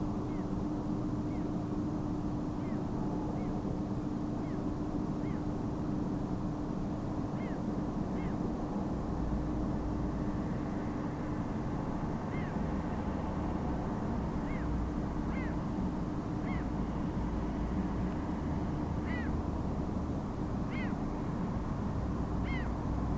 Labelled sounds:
Common Gull (Larus canus)
- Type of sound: nocturnal flight call
- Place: Marcel Paul (near Vaires-sur-Marne), Seine-et-Marne, Île-de-France, France
- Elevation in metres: 40
- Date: 2024-03-25 02:00